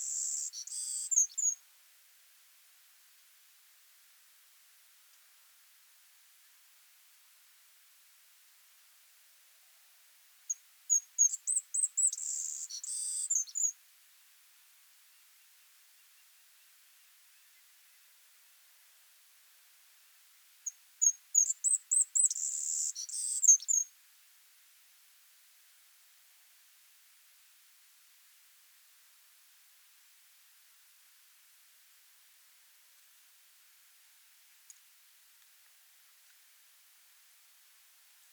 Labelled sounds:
Savannah Sparrow (Passerculus sandwichensis)
- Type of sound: song